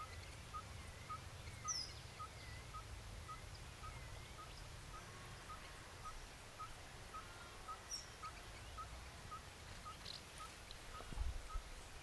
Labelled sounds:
Gurney's Sugarbird (Promerops gurneyi)
- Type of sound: call